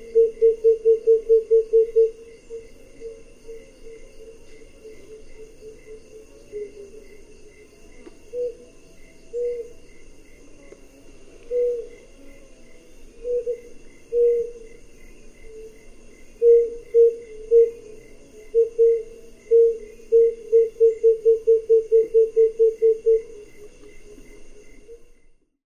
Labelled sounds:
Tambourine Dove (Turtur tympanistria)
- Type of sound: song